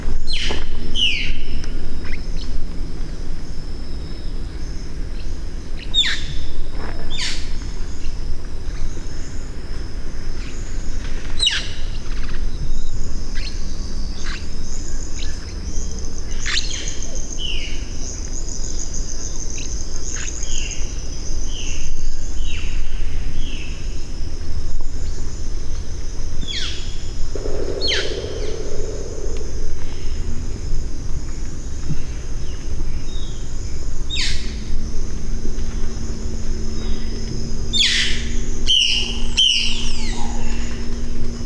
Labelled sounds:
Violaceous Jay (Cyanocorax violaceus)
- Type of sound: call
- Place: Wild Sumaco Lodge, Cantón Archidona, Napo, Ecuador
- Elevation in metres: 1500
- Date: 2024-03-07 08:28